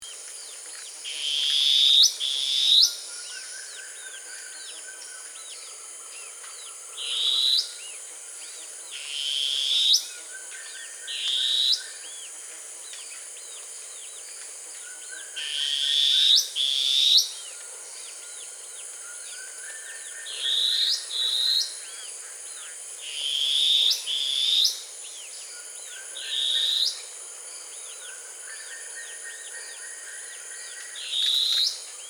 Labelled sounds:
Xingu Scale-backed Antbird (Willisornis vidua)
- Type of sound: call
- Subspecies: nigrigula
- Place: Cristalino Jungle Lodge, MT, Brazil
- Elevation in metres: 250
- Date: 2009-09-14 17:10